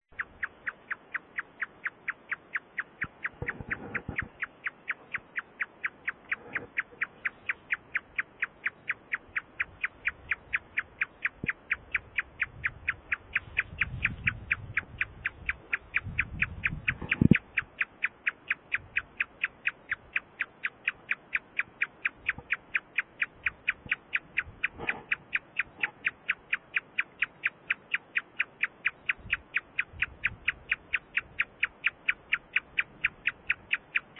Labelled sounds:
Marsh Tapaculo (Scytalopus iraiensis)
- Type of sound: song
- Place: Parque Nacional Aparados da Serra, Cambará do Sul, RS, Brazil